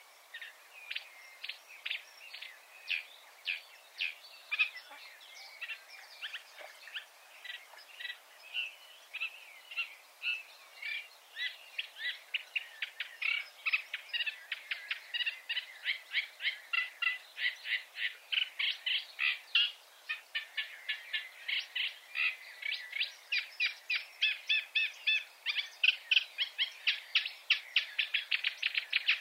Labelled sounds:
Eurasian Reed Warbler (Acrocephalus scirpaceus)
- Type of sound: song